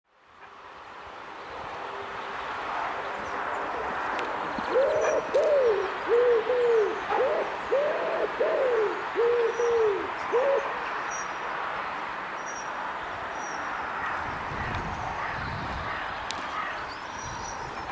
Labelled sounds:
Common Wood Pigeon (Columba palumbus)
- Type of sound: call
- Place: Gnosall, Staffordshire, England, United Kingdom
- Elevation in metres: 110
- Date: 2018-03-03 10:00